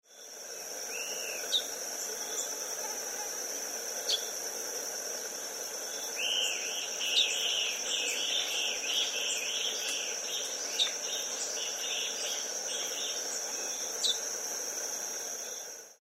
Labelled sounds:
Grey Seedeater (Sporophila intermedia)
- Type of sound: call
- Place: Reserva Natural Cauquitá, Colombia
- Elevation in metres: 1100
- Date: 2018-12-14 11:30